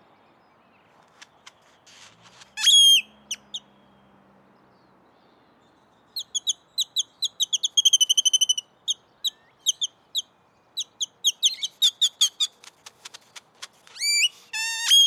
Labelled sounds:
Great-tailed Grackle (Quiscalus mexicanus)